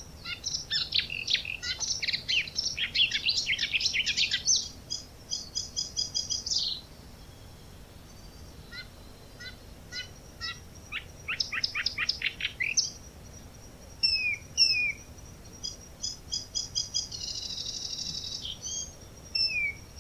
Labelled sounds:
Marsh Warbler (Acrocephalus palustris)
- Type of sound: song